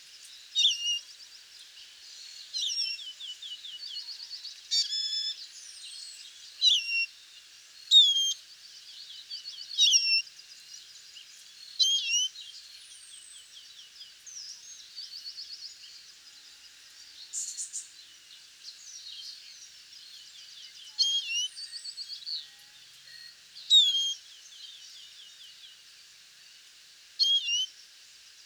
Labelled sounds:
Lesser Goldfinch (Spinus psaltria)
- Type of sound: call
- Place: San Pablo Etla, San Pablo Etla, Oaxaca, Mexico
- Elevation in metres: 1700
- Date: 2021-06-18 07:30